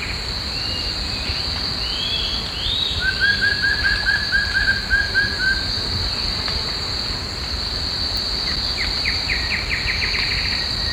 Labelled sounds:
Wing-barred Piprites (Piprites chloris)